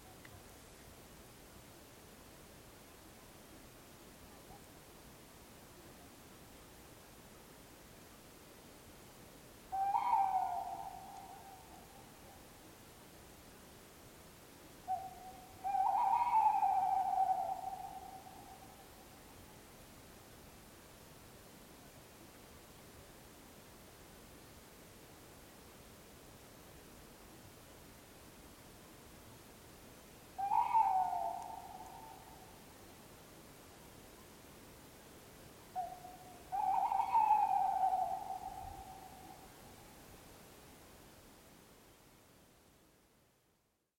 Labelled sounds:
Tawny Owl (Strix aluco)
- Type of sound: song